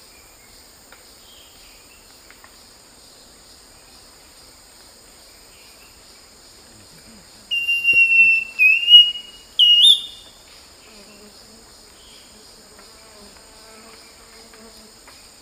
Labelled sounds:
Brown-winged Schiffornis (Schiffornis turdina)
- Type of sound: song